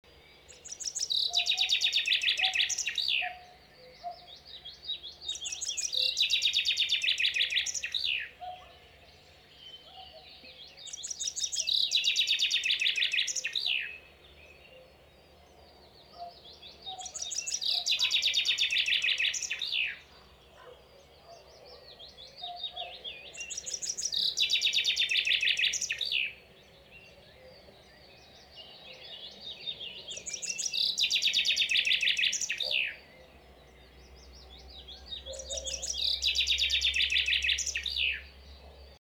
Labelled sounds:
Common Chaffinch (Fringilla coelebs)
- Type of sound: song
- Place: Inowłódz, Dolina Pilicy, Poland
- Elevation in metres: 180
- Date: 2012-05-03 03:55